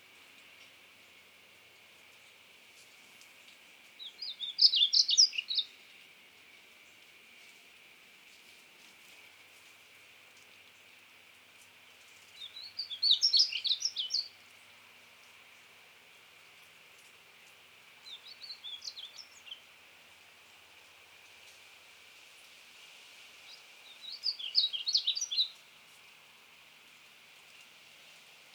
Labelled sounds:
Painted Bunting (Passerina ciris)